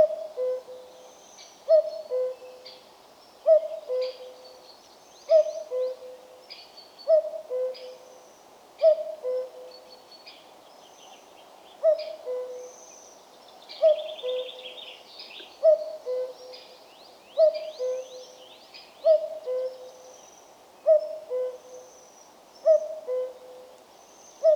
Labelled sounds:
Common Cuckoo (Cuculus canorus)
- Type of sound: song